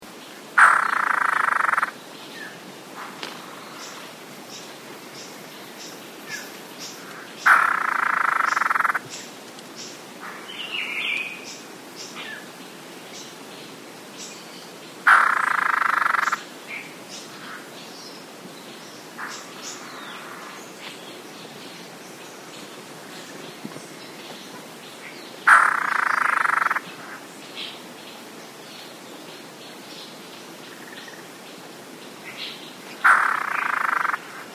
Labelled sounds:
Natterer's Slaty Antshrike (Thamnophilus stictocephalus)
- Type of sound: rattles
- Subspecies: parkeri
- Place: Andrew's Camp, Noel Kempff Mercado NP, Santa Cruz, Bolivia
- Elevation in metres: 200
- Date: 1993-04-09 11:00
- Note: Certainty: 99%. Two birds